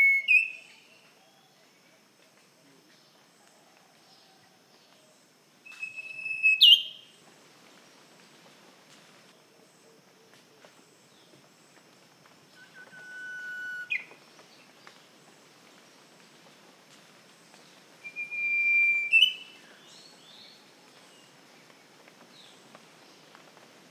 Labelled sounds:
Tanimbar Bush Warbler (Horornis carolinae)
- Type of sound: song